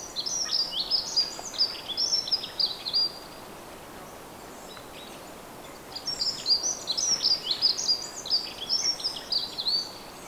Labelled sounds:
Dunnock (Prunella modularis)
- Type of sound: song